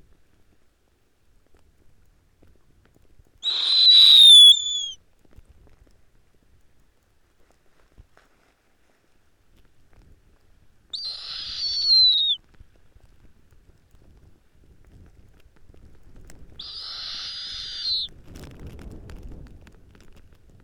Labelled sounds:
Snowy Owl (Bubo scandiacus)